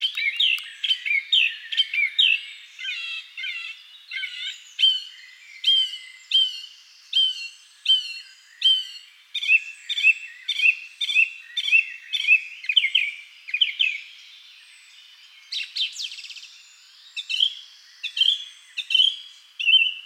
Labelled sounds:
Song Thrush (Turdus philomelos)
- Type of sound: song
- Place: Groß-Gerau (near Riedstadt), Darmstadt, Hessen, Germany
- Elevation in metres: 90
- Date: 2016-06-23 15:30
- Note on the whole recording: high pass filter, very hot summer day